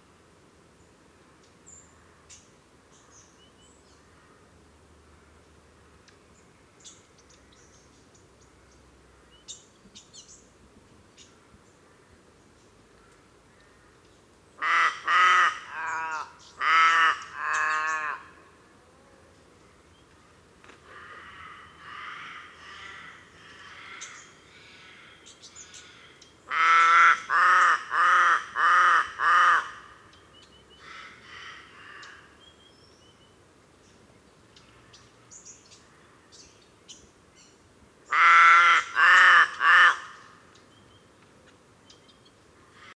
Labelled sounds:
Forest Raven (Corvus tasmanicus)
- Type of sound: call